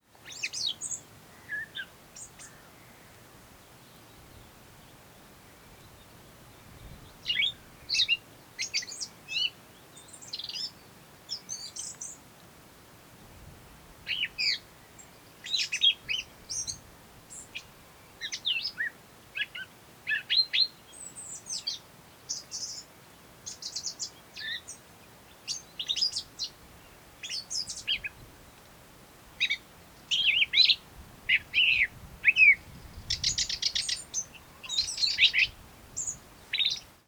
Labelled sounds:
Song Thrush (Turdus philomelos)
- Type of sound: song
- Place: Luz de Tavira, Tavira, Faro, Portugal
- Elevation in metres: 0
- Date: 2020-01-23 12:02
- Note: Recorder: Zoom H1n. Windscreen: Zoom WSU-1 Editing: Audacity (High-pass filter 750Hz/6dB, sound normalized to -3dB)